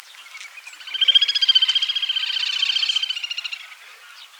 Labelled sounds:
Little Grebe (Tachybaptus ruficollis)
- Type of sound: call
- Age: adult
- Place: Wetteraukreis (near Reichelsheim (Wetterau)), Darmstadt, Hessen, Germany
- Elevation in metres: 120
- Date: 2021-03-24 11:15